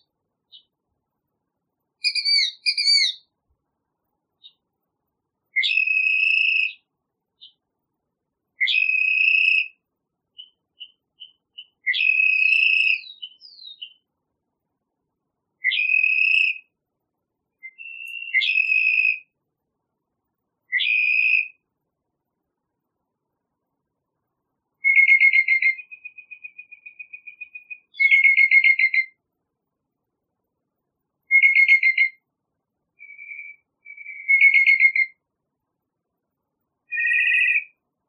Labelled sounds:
Northern Mockingbird (Mimus polyglottos)
- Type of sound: call